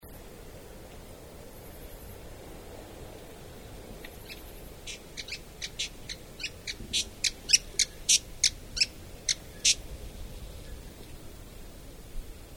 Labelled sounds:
Hooded Visorbearer (Augastes lumachella)
- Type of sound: song
- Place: TV tower, Morro do Chapéu, Bahia, Brazil
- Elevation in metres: 1130
- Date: 2001-04-18 06:15
- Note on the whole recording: Apologies for length, but one of my favourites